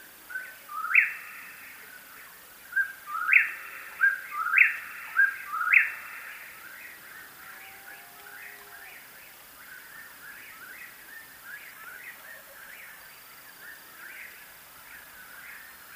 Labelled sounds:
Eastern Whip-poor-will (Antrostomus vociferus)